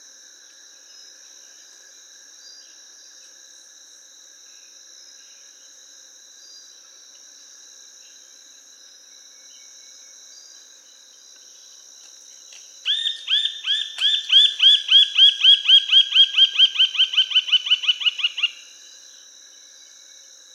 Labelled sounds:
Bay Woodpecker (Blythipicus pyrrhotis)
- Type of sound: song